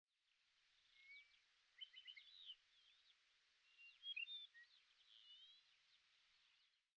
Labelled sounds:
Dupont's Lark (Chersophilus duponti)
- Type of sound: song
- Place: Timoneda d'Alfés, Lleida, Catalonia, Spain
- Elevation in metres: 190
- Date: 2022-03-31 18:00